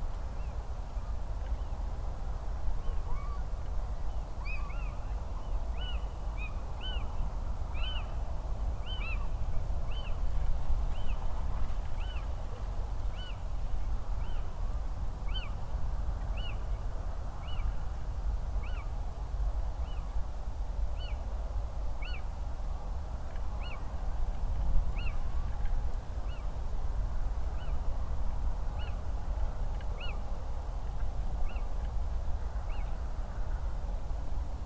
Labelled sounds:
Little Owl (Athene noctua)
- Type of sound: call